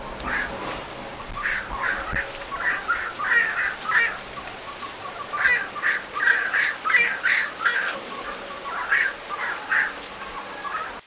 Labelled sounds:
Pale-vented Bush-hen (Amaurornis moluccana)
- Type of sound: song
- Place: Weda, Central Halmahera, North Maluku, Indonesia
- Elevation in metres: 80
- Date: 2014-09-23 10:00